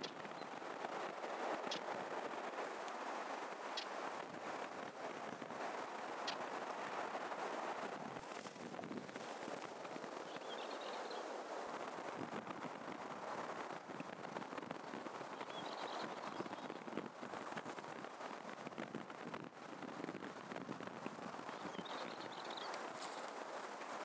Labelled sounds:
Balearic Warbler (Curruca balearica)
- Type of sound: call